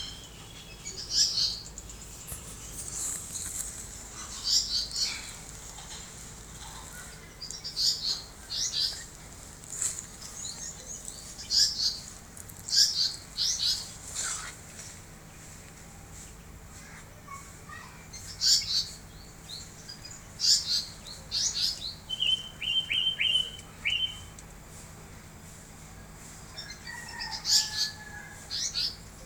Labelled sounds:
African Paradise Flycatcher (Terpsiphone viridis)
- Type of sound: call, song
- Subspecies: viridis
- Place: Gwarimpa, Abuja Municipal Area Council, Federal Capital Territory, Nigeria
- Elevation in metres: 480
- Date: 2021-08-07 17:30